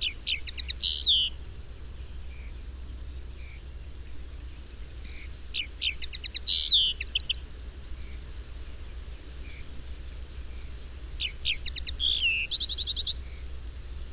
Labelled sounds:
Common Linnet (Linaria cannabina)